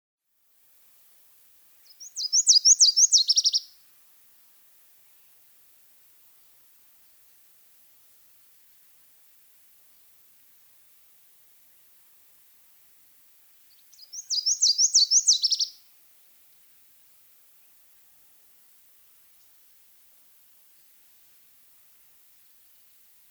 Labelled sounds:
Nashville Warbler (Leiothlypis ruficapilla)
- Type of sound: song
- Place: Ellis Rd, Amador County, California, United States
- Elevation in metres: 1900
- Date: 2022-05-18 08:54